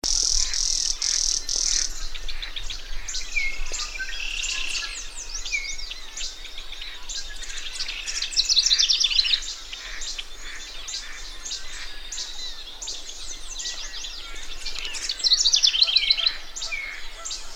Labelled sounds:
Clay-colored Sparrow (Spizella pallida)
- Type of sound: song
- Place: 3 km south of Fishing Lake, SK, Canada
- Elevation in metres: 3
- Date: 2013-05-28 05:37